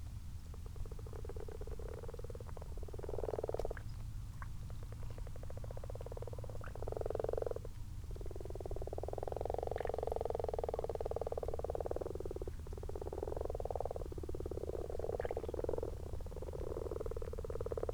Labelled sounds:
Common Frog (Rana temporaria)
- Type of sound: advertisement call